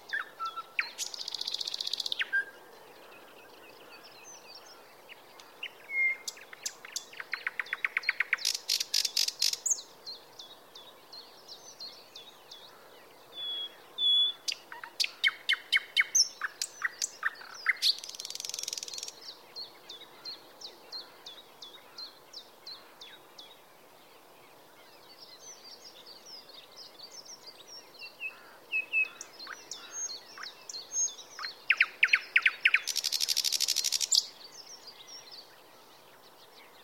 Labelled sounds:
Thrush Nightingale (Luscinia luscinia)
- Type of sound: song